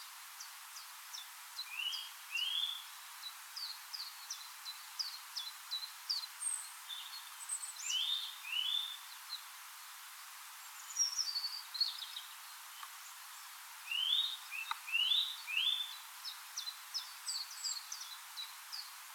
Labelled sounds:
European Robin (Erithacus rubecula)
- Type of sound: song